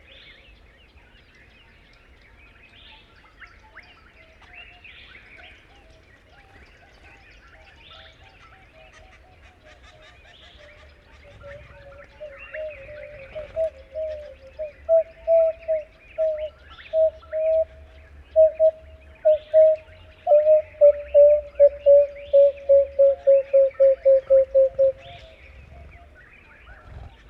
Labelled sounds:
Emerald-spotted Wood Dove (Turtur chalcospilos)
- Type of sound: song